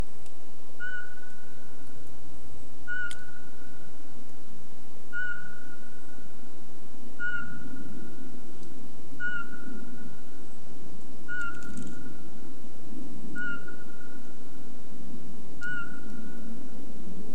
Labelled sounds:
Eurasian Pygmy Owl (Glaucidium passerinum)
- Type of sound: song
- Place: Waldshut (near Görwihl), Freiburg, Baden-Württemberg, Germany
- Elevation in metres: 900
- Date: 2021-04-14 05:50